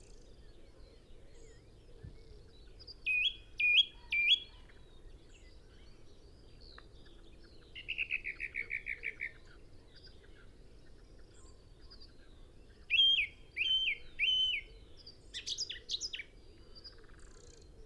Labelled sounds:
Song Thrush (Turdus philomelos)
- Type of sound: song